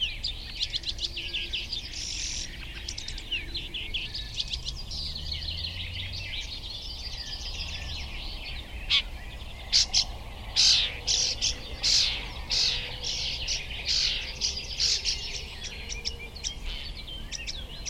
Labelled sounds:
Red-backed Shrike (Lanius collurio)